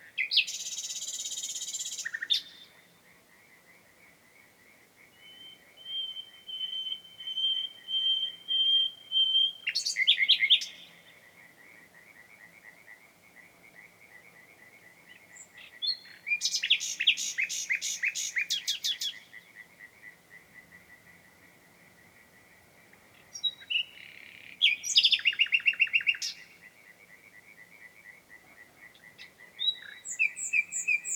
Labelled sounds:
Common Nightingale (Luscinia megarhynchos)
- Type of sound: song